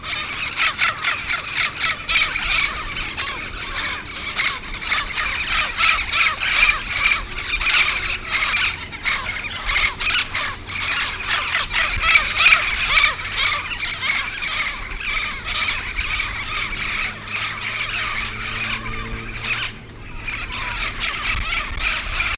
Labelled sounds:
Vinaceous-breasted Amazon (Amazona vinacea)
- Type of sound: alarm call, call
- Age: adult
- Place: São Bento do Sul, São Bento do Sul, Santa Catarina, Brazil
- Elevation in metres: 900
- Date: 2020-04-03 08:00
- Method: field recording, in the hand
- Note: Cerca de 30 papagaios que se juntava e separavam em menores grupos, que sobrevoavam os pinheirais na busca de alimento. Mas neste ano as Araucaria angustifolia tiveram um decréscimo de produção de 80% quando comparado ao ano anterior. As sementes deste ano foram polinizada a 20 meses atras, talvez seja neste momento o problema da atual baixa de produção das sementes que alimentam os papagaios